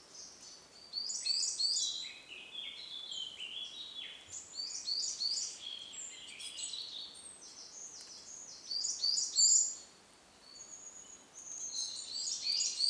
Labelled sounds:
Eurasian Treecreeper (Certhia familiaris)
- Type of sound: call